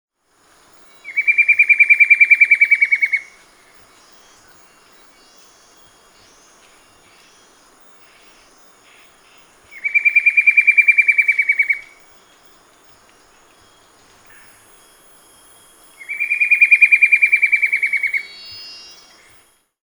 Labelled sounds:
Tapajos Fire-eye (Pyriglena similis)
- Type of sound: song
- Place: Cristalino Jungle Lodge, MT, Brazil
- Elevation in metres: 200
- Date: 2011-08-19 15:20
- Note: Natural vocalization. Near small antswarm